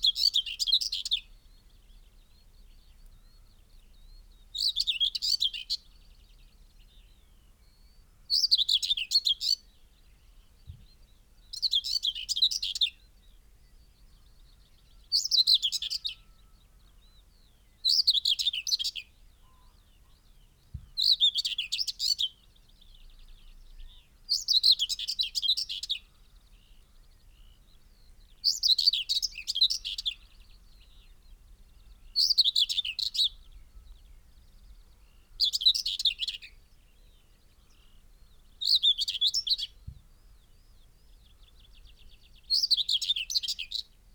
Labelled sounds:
Common Whitethroat (Curruca communis)
- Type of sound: song